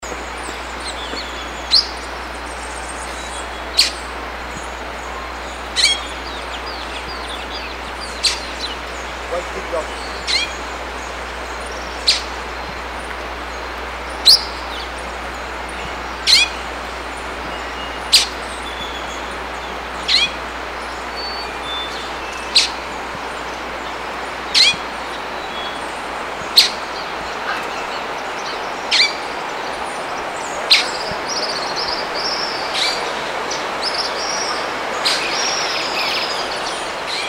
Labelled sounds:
Black-headed Saltator (Saltator atriceps)
- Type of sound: song
- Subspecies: atriceps
- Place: Orosi, Cartago, Costa Rica
- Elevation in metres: 1100
- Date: 2014-01-07 07:00